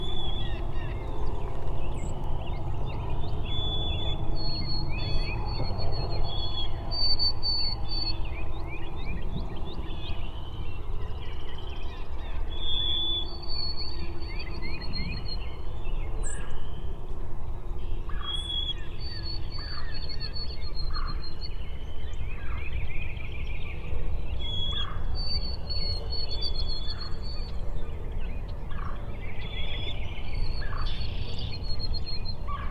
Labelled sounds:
White-throated Sparrow (Zonotrichia albicollis)
- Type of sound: song
- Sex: male
- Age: adult
- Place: Sparowfoot Park (near Clinton), Henry County, Missouri, United States
- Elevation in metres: 220
- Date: 2023-04-09 07:30
- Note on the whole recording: Two male WTSP counter-singing over a dawn chorus of many other bird species and Pseudacris frogs. Exact location